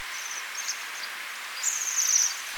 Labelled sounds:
Bohemian Waxwing (Bombycilla garrulus)
- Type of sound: call
- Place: Middelburg - Griffioen, Netherlands
- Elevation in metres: 2
- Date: 2010-11-03 8:30